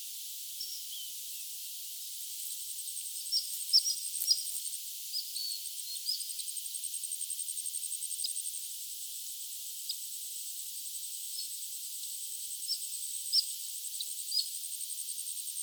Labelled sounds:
Cinnamon-chested Bee-eater (Merops oreobates)
- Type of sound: call, flight call
- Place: Mount Kenya Forest (near Kamweti), Mount Kenya Forest, Kirinyaga County, Kenya
- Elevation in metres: 2100
- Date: 2022-04-16 18:00